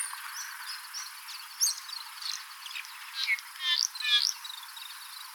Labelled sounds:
Lesser Striped Swallow (Cecropis abyssinica)
- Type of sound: call, flight call
- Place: Babati, Manyara Region, Tanzania
- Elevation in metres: 1100
- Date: 2018-06-14 10:30
- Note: some birds putting on the bridge